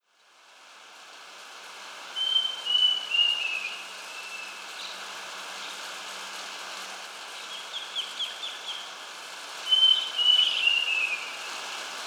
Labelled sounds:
Plaintive Cuckoo (Cacomantis merulinus)
- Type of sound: call, flight call, song
- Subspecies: querulus
- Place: Bangkok, Krung Thep Maha Nakhon, Thailand
- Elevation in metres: 10
- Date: 2018-04-06 15:45
- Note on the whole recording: Pair of birds in treetops beneath my window in the city, with some duetting. Nice [alarm?] calls at the end as they fly off